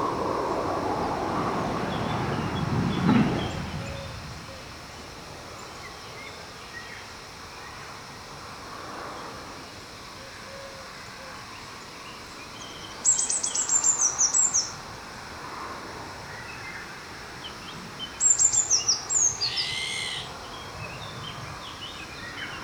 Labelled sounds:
Eurasian Blue Tit (Cyanistes caeruleus)
- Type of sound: call